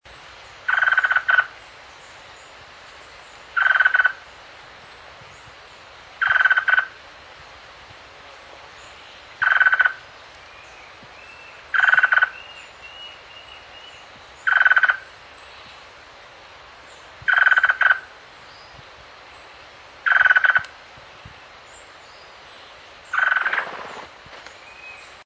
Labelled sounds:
Surucua Trogon (Trogon surrucura)
- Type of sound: call
- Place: Taquaril - Petrópolis - RJ, Brazil
- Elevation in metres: 1000
- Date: 2007-04-23 09:40